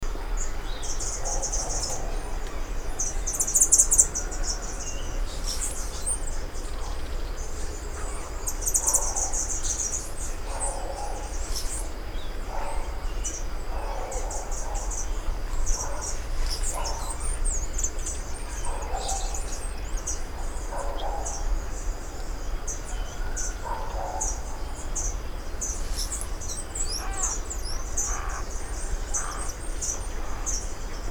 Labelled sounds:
Red Fody (Foudia madagascariensis)
- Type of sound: call, song
- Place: Antananarivo, Analamanga, Faritanin' Antananarivo, Madagascar
- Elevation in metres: 1300
- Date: 2021-01-02 08:10